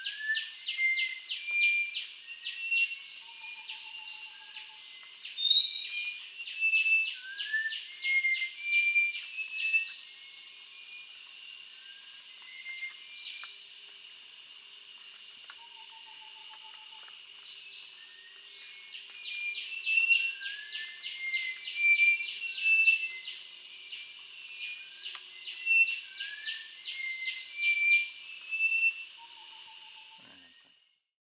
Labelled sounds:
Sooty-capped Babbler (Malacopteron affine)